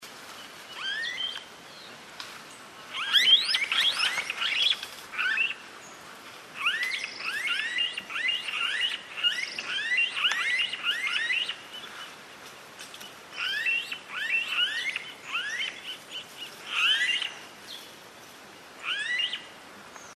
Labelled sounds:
Smooth-billed Ani (Crotophaga ani)
- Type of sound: call
- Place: Hacienda La Clementina, Los Ríos, Ecuador
- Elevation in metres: 50
- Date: 2011-07-06 11:00